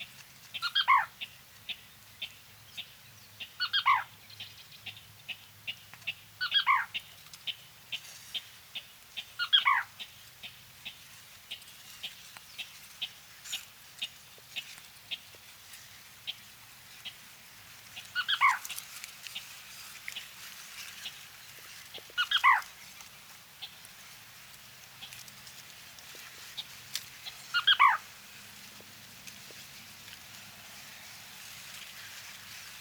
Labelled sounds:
Black Rail (Laterallus jamaicensis)
- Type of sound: song